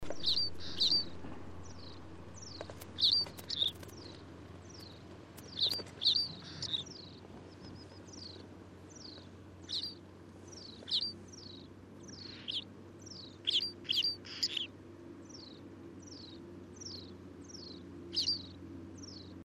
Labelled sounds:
Tibetan Snowfinch (Montifringilla henrici)
- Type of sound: song
- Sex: male
- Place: Er La pass, Qinghai, China
- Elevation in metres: 4300
- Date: 2017-07-04 08:00
- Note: Male singing near the nest, also calls of pullus